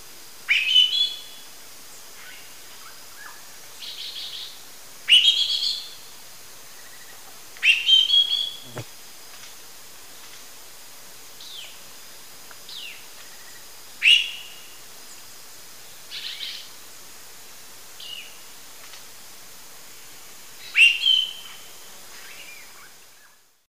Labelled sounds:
Lawrence's Thrush (Turdus lawrencii)